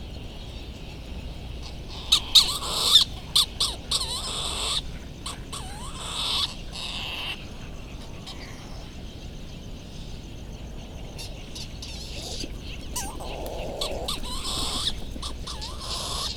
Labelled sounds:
Bonin Petrel (Pterodroma hypoleuca)